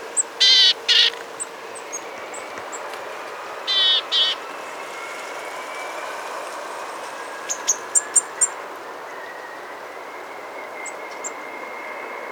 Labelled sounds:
Willow Tit (Poecile montanus)